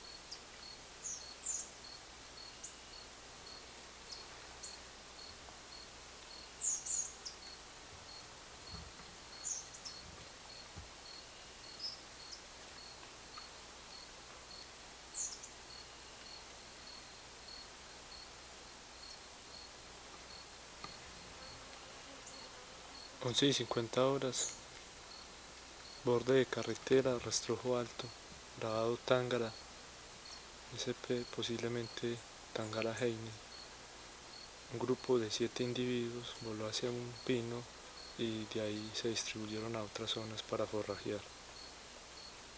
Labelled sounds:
Black-capped Tanager (Stilpnia heinei)
- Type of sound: call